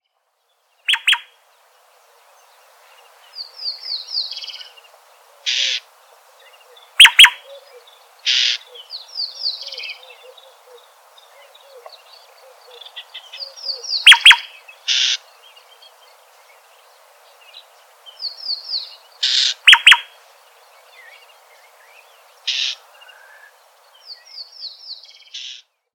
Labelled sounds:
Common Whitethroat (Curruca communis)
- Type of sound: alarm call
- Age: adult
- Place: City of Matlosana (near Klerksdorp), Southern DC, North West, South Africa
- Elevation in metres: 1300
- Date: 2021-02-14 08:00
- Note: Calling foliage of thorn tree